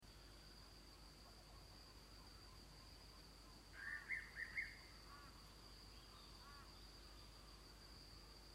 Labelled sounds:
Rainbow Pitta (Pitta iris)
- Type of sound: song
- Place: Kakadu, West Arnhem Region, Northern Territory, Australia
- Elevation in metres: 50
- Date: 2023-07-02 07:00